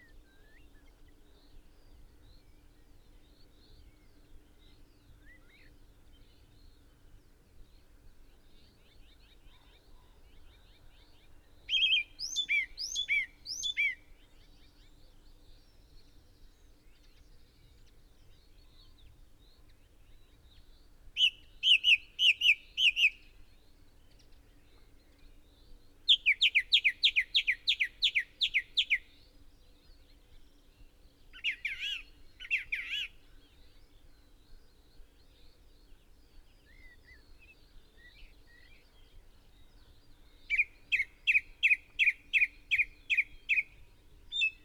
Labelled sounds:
Song Thrush (Turdus philomelos)
- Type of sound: song